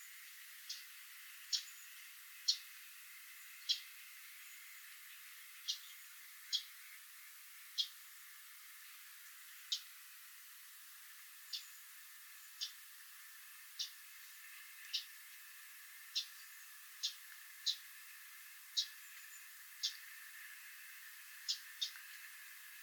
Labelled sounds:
Common Yellowthroat (Geothlypis trichas)
- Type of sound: call
- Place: Gambarogno, Locarno, Ticino, Switzerland
- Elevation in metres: 190
- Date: 2022-11-02 13:40